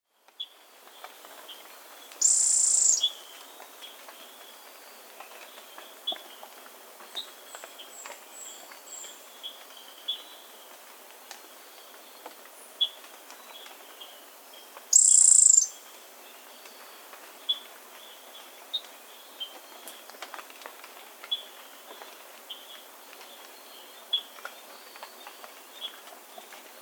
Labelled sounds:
Spotted Barbtail (Premnoplex brunnescens)
- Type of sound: song
- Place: Reserva Las Tangaras, Mindo, Pichincha, Ecuador
- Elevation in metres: 1400
- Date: 2013-12-13 06:35
- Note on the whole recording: Foraging in dense undergrowth with Grey-breasted Wood Wren. Habitat: ridge, primary forest